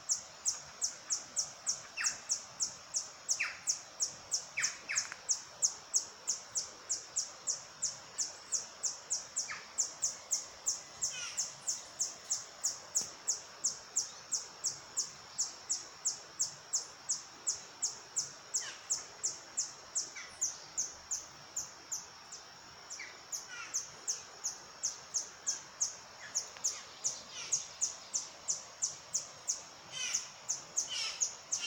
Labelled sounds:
Rufous-tailed Hummingbird (Amazilia tzacatl)
- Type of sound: song